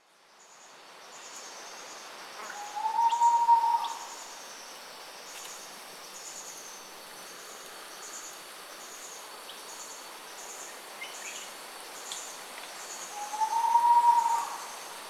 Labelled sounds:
Coral-billed Ground Cuckoo (Carpococcyx renauldi)
- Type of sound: song
- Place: near Pha Kluay Mai Campground, Khao Yai National Park, Nakhon Ratchasima, Thailand
- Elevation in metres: 700
- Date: 2016-04-26 07:30